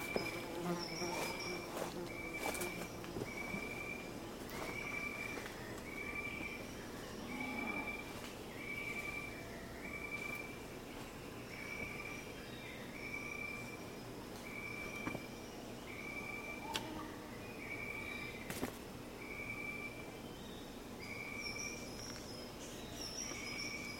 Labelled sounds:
White-crowned Tapaculo (Scytalopus atratus)
- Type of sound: song